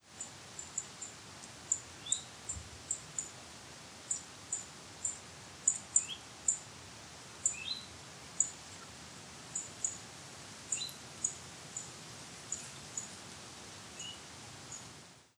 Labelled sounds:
Rustic Bunting (Emberiza rustica)
- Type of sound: call
- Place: Sönnerstgrundet, Umeå, Västerbottens län, Sweden
- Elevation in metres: 0
- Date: 2022-09-05 05:00